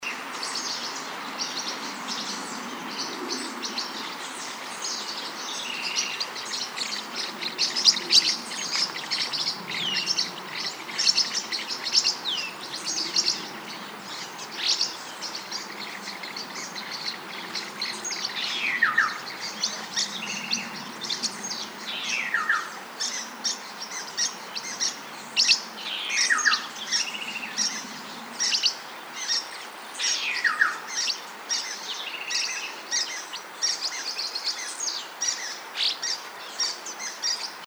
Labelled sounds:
Cobalt-rumped Parrotlet (Forpus xanthopterygius)
- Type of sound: call
- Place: Boa Nova wet forest, Bahia, Brazil
- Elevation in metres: 800
- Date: 1999-05-11 11:20
- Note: humid forest - flock perched in canopy